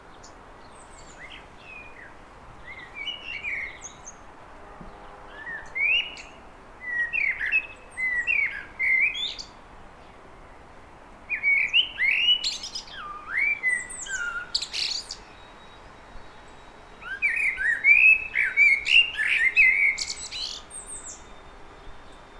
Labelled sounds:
Common Blackbird (Turdus merula)
- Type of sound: song
- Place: Arrondissement de Poitiers (near Poitiers), Vienne, Nouvelle-Aquitaine, France
- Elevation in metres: 110
- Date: 2022-03-11 14:00